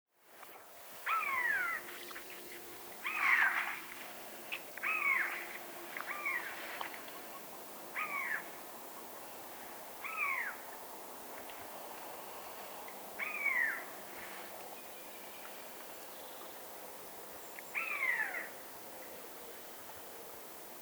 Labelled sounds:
Common Buzzard (Buteo buteo)
- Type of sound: call
- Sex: female, male
- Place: Rotlia Stange, County of Hedmark, Norway
- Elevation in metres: 150
- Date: 2017-03-28 11:07